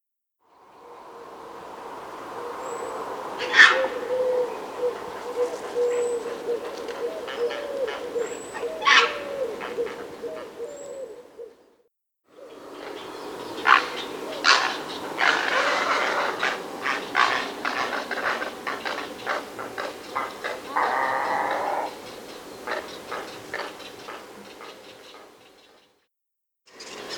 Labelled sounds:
Grey Heron (Ardea cinerea)
- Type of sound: begging call, call, calls in heronry
- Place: Calcinaro, Nogara, Verona, Veneto, Italy
- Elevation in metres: 20
- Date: 2012-03-31 16:00